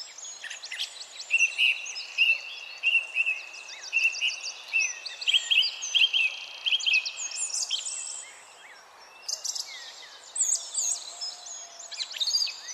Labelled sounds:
Song Thrush (Turdus philomelos)
- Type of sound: song